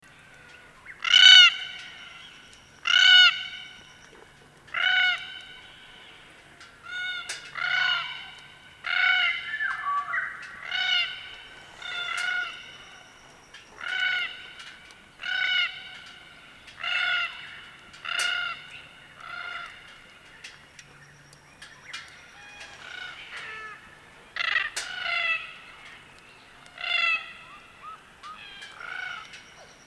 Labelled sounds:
Red-tailed Black Cockatoo (Calyptorhynchus banksii)
- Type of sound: call
- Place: Hurricane Road, Queensland, Australia
- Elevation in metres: 340
- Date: 2015-12-29 10:40
- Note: calls from a couple of birds that were part of a large, loose flock moving through open dry eucalypt woodland